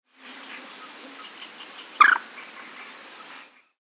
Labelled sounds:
Common Moorhen (Gallinula chloropus)
- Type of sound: call
- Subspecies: chloropus
- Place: Korgalzhyn region, Akmola, Kazakhstan
- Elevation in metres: 320
- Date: 2013-06-05 17:30